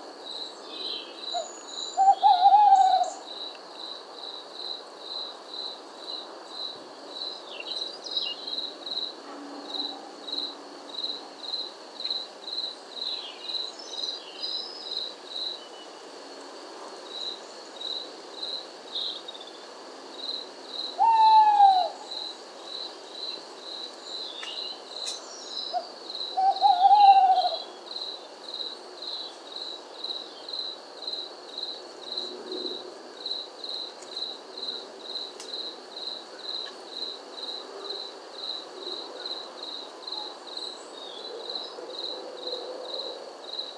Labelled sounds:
Tawny Owl (Strix aluco)
- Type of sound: song